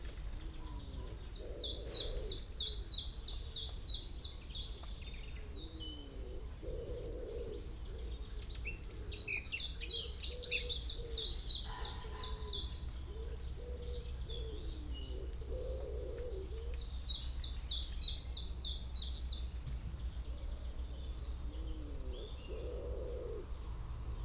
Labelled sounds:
Common Chiffchaff (Phylloscopus collybita)
- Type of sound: song
- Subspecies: collybita
- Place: Ryedale District (near West Lutton), North Yorkshire, England, United Kingdom
- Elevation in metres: 100
- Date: 2012-04-29 07:08